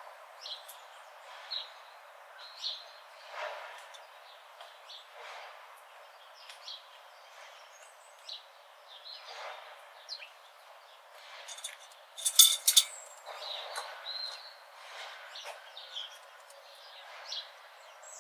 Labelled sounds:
House Sparrow (Passer domesticus)